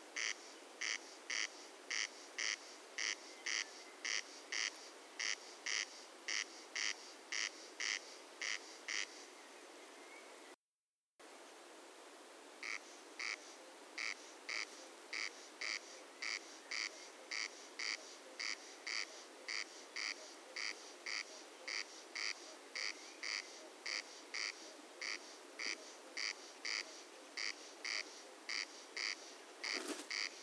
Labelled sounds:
Corn Crake (Crex crex)
- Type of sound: song